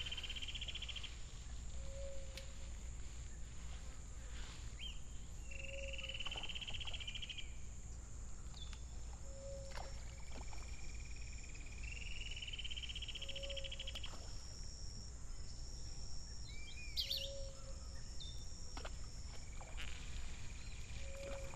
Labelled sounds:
Amazonian Streaked Antwren (Myrmotherula multostriata)